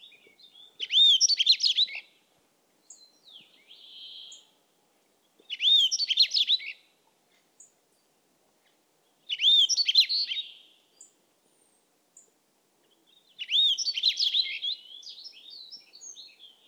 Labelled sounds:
Rustic Bunting (Emberiza rustica)
- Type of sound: call, song
- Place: Gorod Severoural'sk, Sverdlovskaya oblast', Russian Federation
- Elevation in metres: 260
- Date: 2018-06-11 15:00